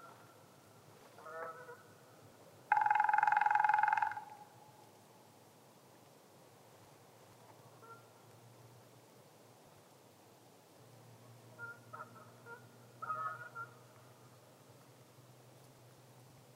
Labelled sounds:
Grey-headed Woodpecker (Picus canus)
- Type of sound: drumming